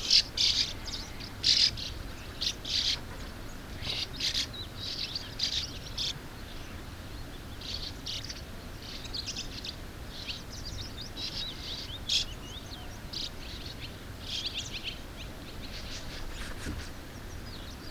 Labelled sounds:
Sand Martin (Riparia riparia)